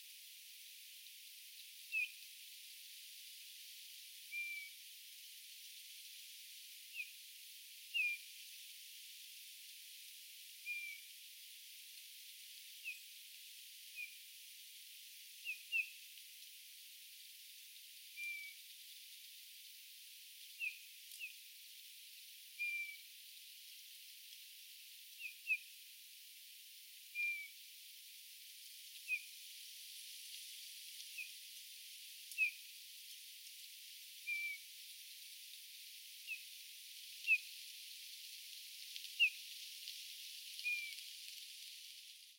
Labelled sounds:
Eurasian Bullfinch (Pyrrhula pyrrhula)
- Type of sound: call types